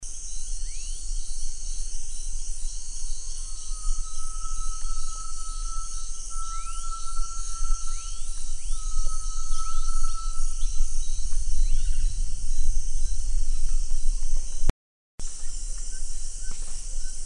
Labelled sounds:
Great Tinamou (Tinamus major)
- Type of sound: song
- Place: Cristalino Jungle Lodge, MT, Brazil
- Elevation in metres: 250
- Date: 2003-11-30 17:30
- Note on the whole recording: Terra firme forest. Four natural takes, made from the tower. The first two are Tinamus major (thanks to Dan Lane for correcting me), the third and fourth are Crypturellus variegatus